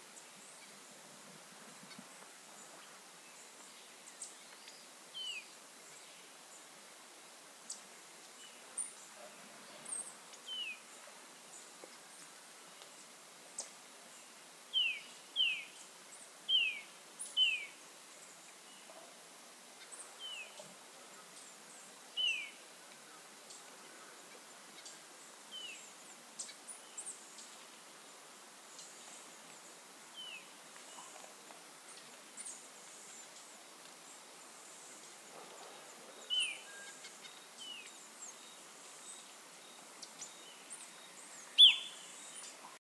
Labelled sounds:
Pale-edged Flycatcher (Myiarchus cephalotes)
- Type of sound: call